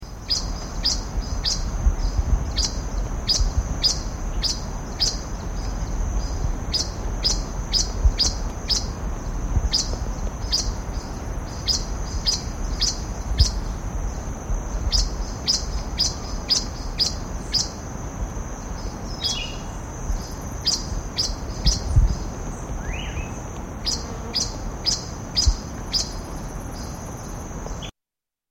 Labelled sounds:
Brown Violetear (Colibri delphinae)
- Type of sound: call
- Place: Mindo area, Ecuador
- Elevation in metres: 1800
- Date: 1999-10-03 09:30